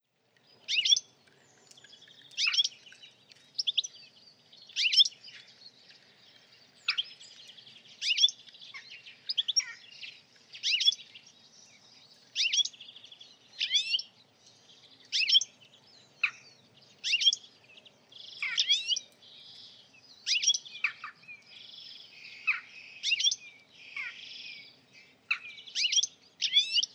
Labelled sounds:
European Goldfinch (Carduelis carduelis)
- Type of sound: call
- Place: Umeå stad, Västerbottens län, Sweden
- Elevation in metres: 10
- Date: 2022-02-23 13:00